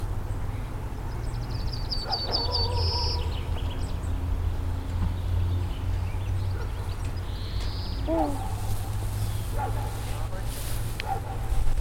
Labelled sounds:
Yellowhammer (Emberiza citrinella)
- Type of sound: song
- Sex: male
- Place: Verkių seniūnija (near Vilnius), Vilniaus miesto savivaldybė, Vilnius County, Lithuania
- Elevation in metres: 110
- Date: 2014-06-14 17:40
- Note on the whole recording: Area abierta en tendido electrico